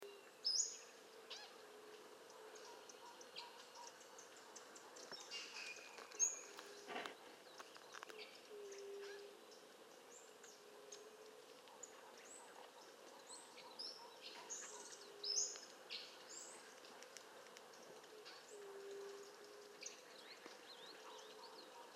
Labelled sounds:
Pacific-slope Flycatcher (Empidonax difficilis)
- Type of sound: call
- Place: Pichilingue Road, Sinaloa, Mexico
- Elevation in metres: 200
- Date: 2019-04-18 08:03